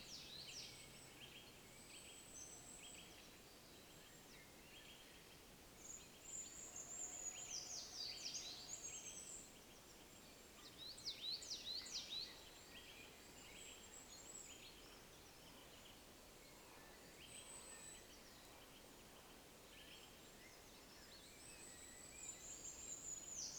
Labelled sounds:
Eurasian Treecreeper (Certhia familiaris)
- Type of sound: song